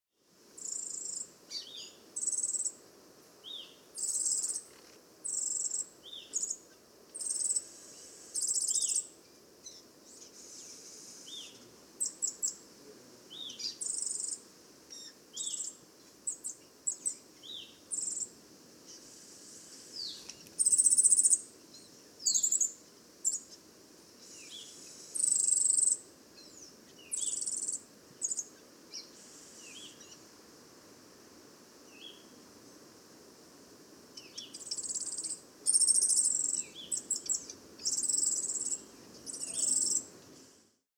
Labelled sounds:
Yellow-faced Grassquit (Tiaris olivaceus)
- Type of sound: call
- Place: Cerro Azul area, Panama
- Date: 2015-02-23 14:00